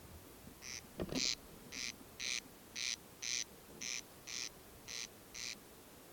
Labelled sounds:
Corn Crake (Crex crex)
- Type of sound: song
- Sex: male
- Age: adult
- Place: Soulaire-et-Bourg, Maine-et-Loire, France
- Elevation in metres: 20
- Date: 2021-03-31 15:30